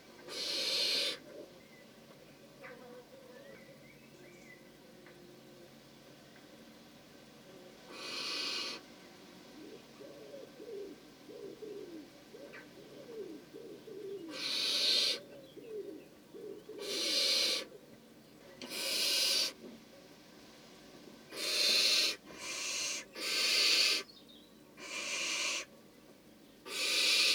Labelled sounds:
Western Barn Owl (Tyto alba)
- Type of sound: begging call